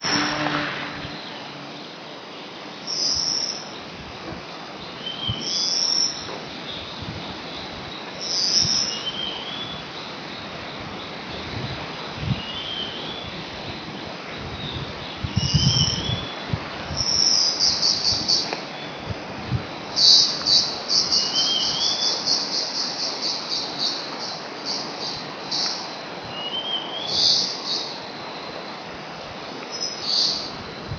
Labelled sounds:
White-crowned Forktail (Enicurus leschenaulti)
- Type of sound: call
- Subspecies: indicus
- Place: Doi Ang Khang, Fang District, Chiang Mai, Thailand
- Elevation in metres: 1600
- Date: 2014-07-22 12:50